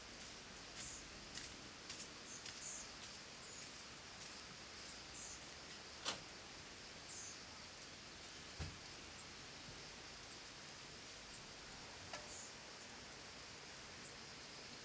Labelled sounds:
Mediterranean Flycatcher (Muscicapa tyrrhenica)
- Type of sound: call